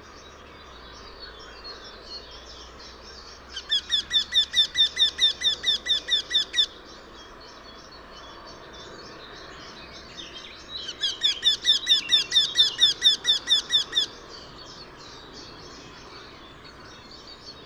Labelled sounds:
Eurasian Wryneck (Jynx torquilla)
- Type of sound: song
- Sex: male
- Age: adult
- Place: Neckartailfingen, Ziegelhalde, Stuttgart, Baden-Württemberg, Germany
- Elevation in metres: 320
- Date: 2023-04-30 8:00